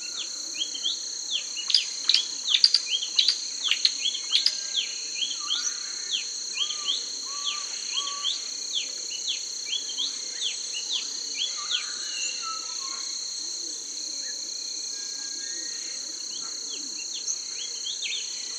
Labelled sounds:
Lowland Peltops (Peltops blainvillii)
- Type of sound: call